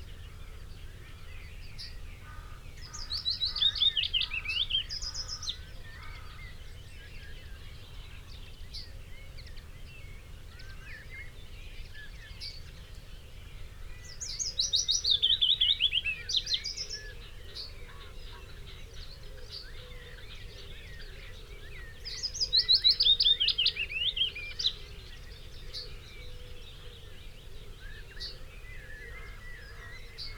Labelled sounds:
Willow Warbler (Phylloscopus trochilus)
- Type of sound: song